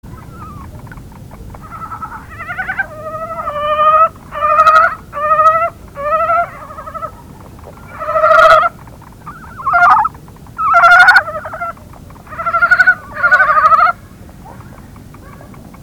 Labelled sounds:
Dybovsky's Frog (Rana dybowskii)
- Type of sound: advertisement call
- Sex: male
- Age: adult
- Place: Yasnoye, gorod Artem, Primorskiy kray, Russian Federation
- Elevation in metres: 20
- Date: 2015-04-20 09:30